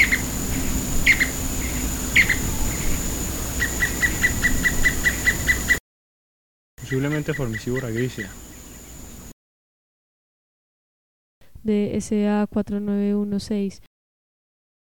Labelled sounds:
Northern White-fringed Antwren (Formicivora intermedia)